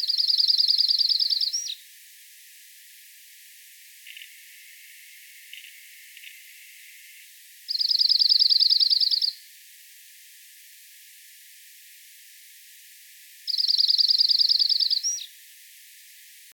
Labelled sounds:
Dark-eyed Junco (Junco hyemalis)
- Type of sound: song